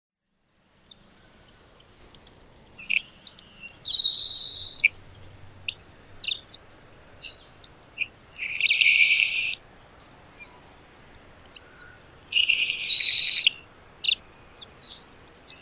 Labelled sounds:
Saltmarsh Sparrow (Ammospiza caudacuta)
- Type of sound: Song
- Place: Scarborough Marsh, Cumberland Co., Maine, United States
- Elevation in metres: 0
- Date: 2010-06-11 17:30